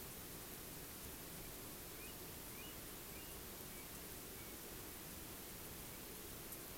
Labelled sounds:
Eurasian Stone-curlew (Burhinus oedicnemus)
- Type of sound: nocturnal flight call
- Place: EIN Alta Garrotxa - Cingles de Gitarriu, Spain
- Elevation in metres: 950
- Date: 2020-09-23 23:16